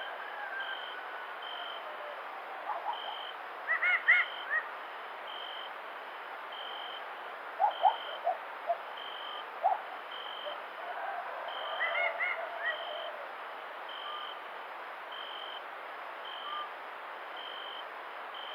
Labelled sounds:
Eurasian Eagle-Owl (Bubo bubo)
- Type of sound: alarm call